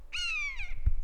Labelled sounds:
Common Buzzard (Buteo buteo)
- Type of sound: call
- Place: Verrone, Biella, Piedmont, Italy
- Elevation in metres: 260
- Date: 2014-04-17 08:30